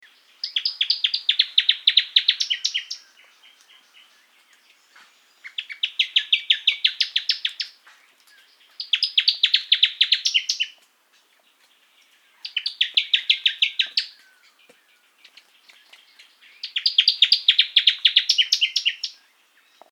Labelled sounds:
Common Newtonia (Newtonia brunneicauda)
- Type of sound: song
- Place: Iaroka Forest, Moramanga District, Toamasina Province, Madagascar
- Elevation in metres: 1100
- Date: 2019-08-26